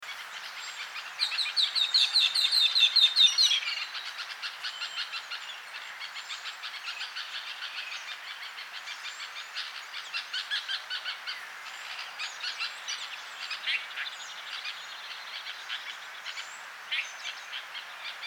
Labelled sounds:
Yellow-billed Babbler (Argya affinis)
- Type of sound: call, song
- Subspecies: affinis
- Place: Chinnar Wildlife Sanctuary area, Idukki, Kerala, India
- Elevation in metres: 750
- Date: 2016-02-06 09:10